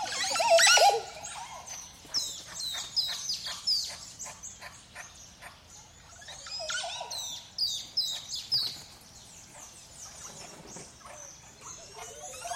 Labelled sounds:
Montezuma Oropendola (Psarocolius montezuma)
- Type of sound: call